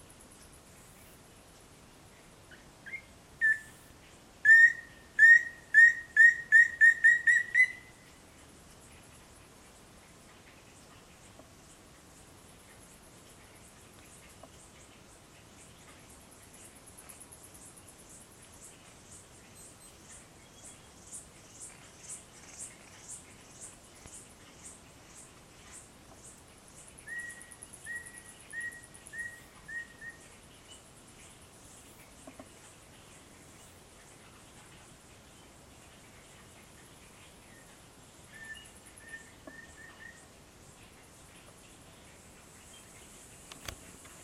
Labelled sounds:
Chestnut-naped Antpitta (Grallaria nuchalis)
- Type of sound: song